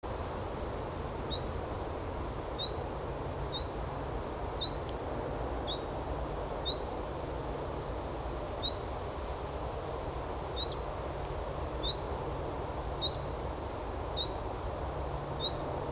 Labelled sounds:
Common Chiffchaff (Phylloscopus collybita)
- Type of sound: call
- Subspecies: abietinus
- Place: Cheboksary, gorod Cheboksary, Республика Чувашская - Чувашия, Russian Federation
- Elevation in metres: 190
- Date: 2013-09-26 08:30